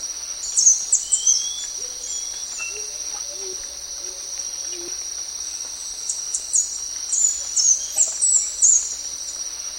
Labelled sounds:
Red-keeled Flowerpecker (Dicaeum australe)
- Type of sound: call
- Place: PICOP, Bislig, Mindanao, Philippines
- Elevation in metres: 160
- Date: 2015-01-23 09:00